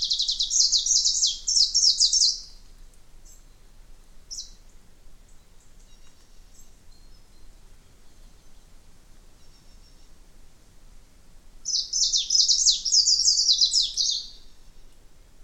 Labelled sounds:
Greenish Warbler (Phylloscopus trochiloides)
- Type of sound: song